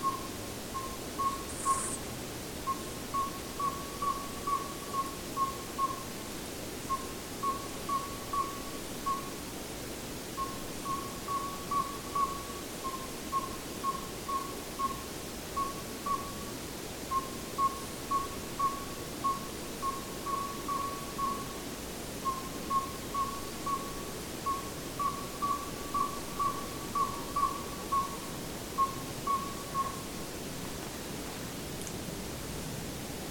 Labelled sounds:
Northern Saw-whet Owl (Aegolius acadicus)